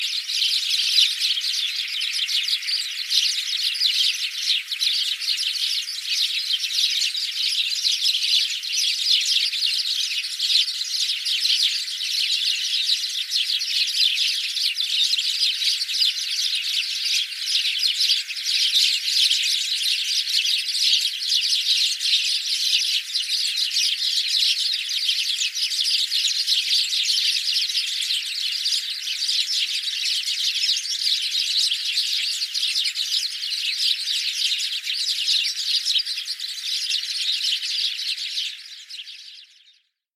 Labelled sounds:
Spanish Sparrow (Passer hispaniolensis)
- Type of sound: call
- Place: Nata, Paphos, Cyprus
- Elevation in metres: 130
- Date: 2016-04-08 10:00
- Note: near a breeding colony